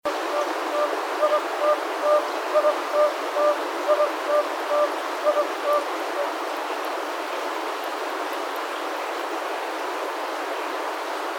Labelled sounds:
Whiskered Screech Owl (Megascops trichopsis)
- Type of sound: call, song
- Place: Sunny Flat CG, Cave Creek Canyon, Cochise Co., Arizona, United States
- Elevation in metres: 1600
- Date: 2009-05-09 22:30
- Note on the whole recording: Response to whistled imitation from a bird perched 2-4m up in juniper/oak woodland at bottom of canyon. Started with 'morse code call' switching to normal song